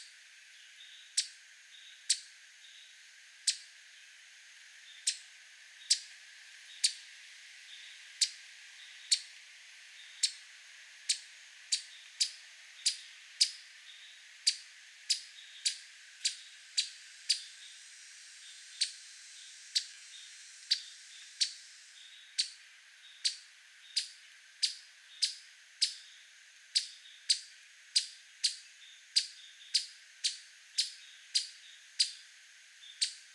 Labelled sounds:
Ovenbird (Seiurus aurocapilla)
- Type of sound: call